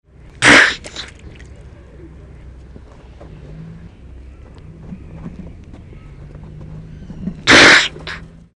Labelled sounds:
Greater Rhea (Rhea americana)
- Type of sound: song
- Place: Parque Lecocq, Paraje Santiago Vazquez, Montevideo, Uruguay
- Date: 2003-09-14